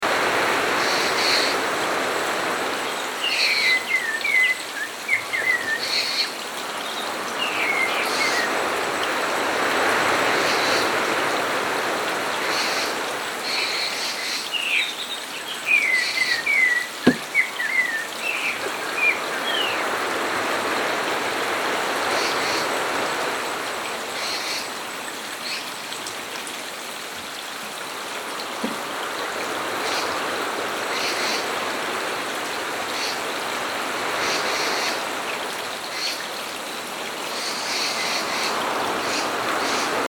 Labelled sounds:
Yellowish Bulbul (Hypsipetes everetti)
- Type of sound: call
- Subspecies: everetti
- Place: Dinagat, Philippines
- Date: 2007-01-12